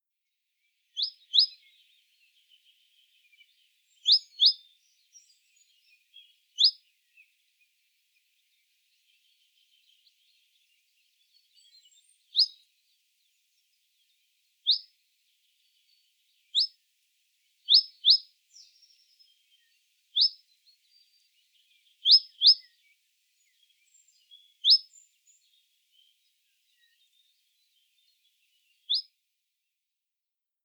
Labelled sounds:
Great Tit (Parus major)
- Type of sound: call
- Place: Amtsvenn, Gronau (Westfalen), Germany
- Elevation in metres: 40
- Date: 2017-05-14 14:03